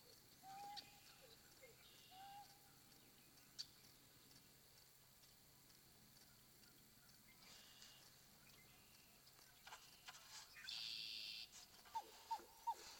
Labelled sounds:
Pied-billed Grebe (Podilymbus podiceps)
- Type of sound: call